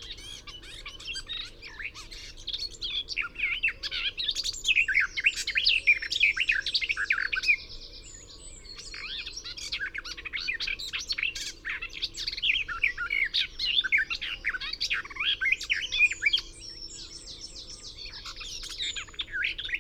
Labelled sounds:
Garden Warbler (Sylvia borin)
- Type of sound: song